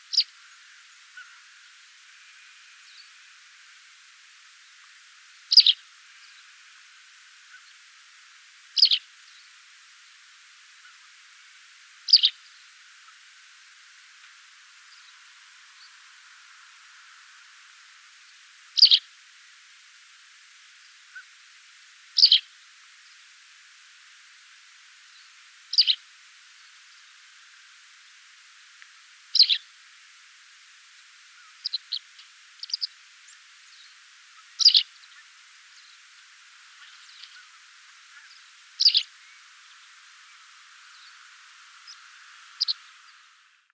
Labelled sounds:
White Wagtail (Motacilla alba)
- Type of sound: call